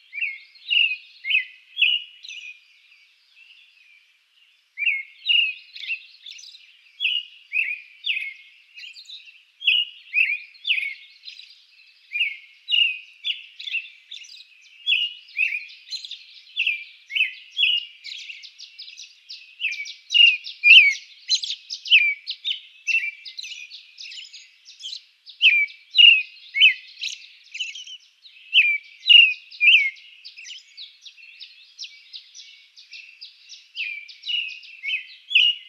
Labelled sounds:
Violet-green Swallow (Tachycineta thalassina)
- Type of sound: flight call